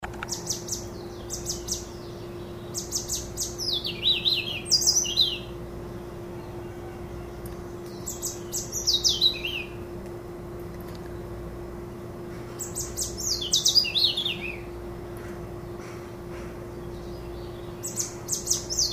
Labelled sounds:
Mangrove Warbler (Setophaga petechia)
- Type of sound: song
- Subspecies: aureola
- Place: Puerto Ayora, Santa Cruz, Galapagos, Ecuador
- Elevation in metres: 10
- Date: 2010-04-13 05:30